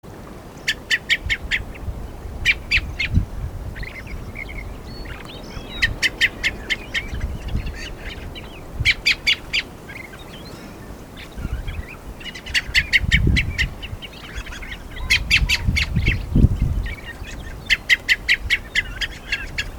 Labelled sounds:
Dusky Thrush (Turdus eunomus)
- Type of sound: call, subsong
- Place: Sibirtsevo, Chernigovskiy rayon, Primorskiy kray, Russian Federation
- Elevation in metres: 70
- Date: 2015-04-24 19:30